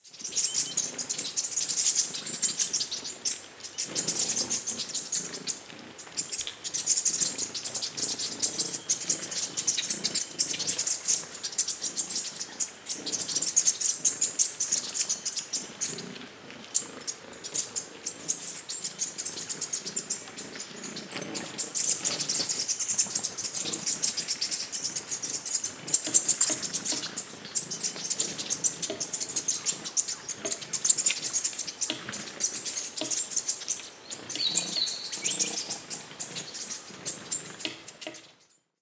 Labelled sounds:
Striated Thornbill (Acanthiza lineata)
- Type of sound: call
- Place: Blue Mountains National Park South, New South Wales, Australia
- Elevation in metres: 600
- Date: 2015-05-17 08:30